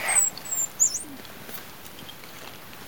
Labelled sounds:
Perija Metaltail (Metallura iracunda)
- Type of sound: song
- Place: Cesar, Manaure, Serranía del Perijá, arriba de El Cinco, Colombia
- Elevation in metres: 2800
- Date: 2019-11-20 07:45
- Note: a perched female calling from a smalll tree rigth at the treeline in Sabana Rubia